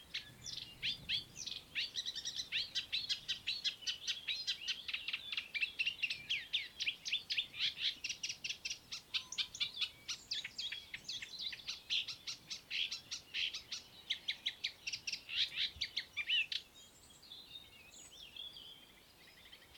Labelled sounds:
Marsh Warbler (Acrocephalus palustris)
- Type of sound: song